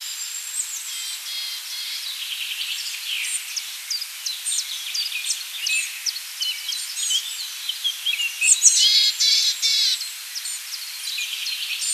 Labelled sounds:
Willow Tit (Poecile montanus)
- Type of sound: call
- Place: Siebentischwald, Augsburg, Bavarian Swabia, Bavaria, Germany
- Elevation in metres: 500
- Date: 2014-06-06 08:30